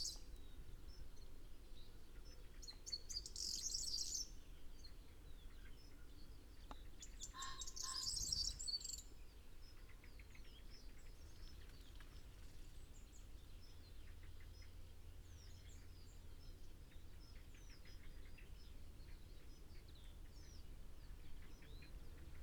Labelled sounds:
Corn Bunting (Emberiza calandra)
- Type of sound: song
- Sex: male
- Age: adult
- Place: Ryedale District (near West Lutton), North Yorkshire, England, United Kingdom
- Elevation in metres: 90
- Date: 2021-02-21 07:53